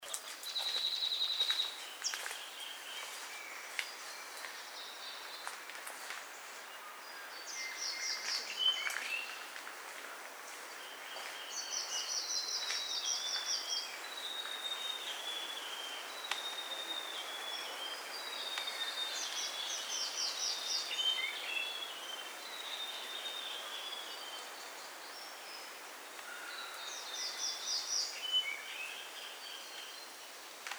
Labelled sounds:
Whitehead (Mohoua albicilla)
- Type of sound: call, song
- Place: Waipapa Ecological Area, Pureora Forest, North Island, New Zealand
- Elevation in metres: 300
- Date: 2015-11-24 09:30
- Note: Natural vocalizations from several unseen birds in canopy of native forest